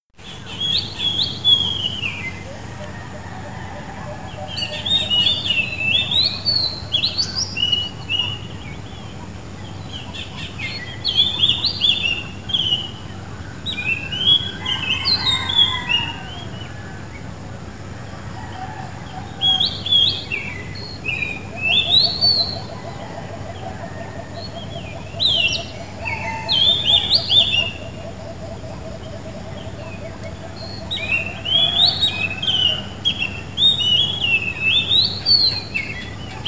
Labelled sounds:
Philippine Magpie-Robin (Copsychus mindanensis)
- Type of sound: call, song
- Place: San Pedro, Laguna, Calabarzon, Philippines
- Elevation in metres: 40
- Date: 2017-06-12 04:30
- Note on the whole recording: woke up to pee at 4:30am and heard this relatively loud bird sound by the window. took my phone to record for almost 2 minutes. it was still dark so i cannot see the bird but i'm sure it was pretty near the house. location is a residential area with fairly abundant trees on vacant lots. i would also like to know the other bird sounds i hear in the background